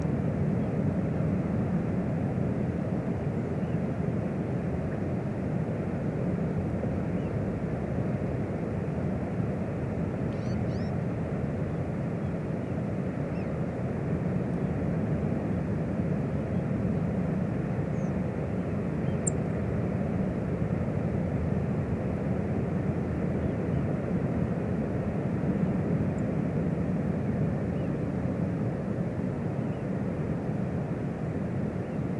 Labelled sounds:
Redwing (Turdus iliacus)
- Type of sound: nocturnal flight call
- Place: Barleycove, County Cork, Ireland
- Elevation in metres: 0
- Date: 2022-11-16 02:30